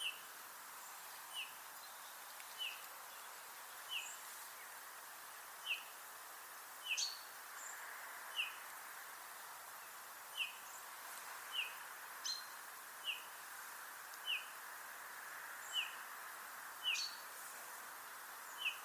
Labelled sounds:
Eurasian Bullfinch (Pyrrhula pyrrhula)
- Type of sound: call